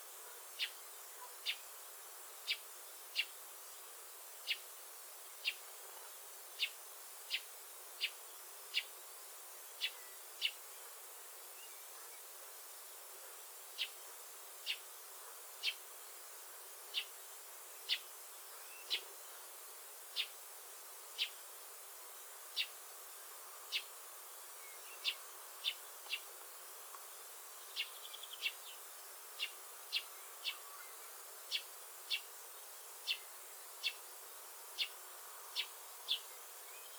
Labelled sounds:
Eurasian Tree Sparrow (Passer montanus)